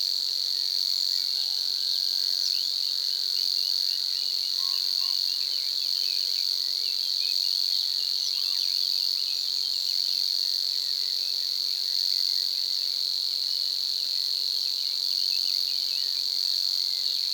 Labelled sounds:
Savi's Warbler (Locustella luscinioides)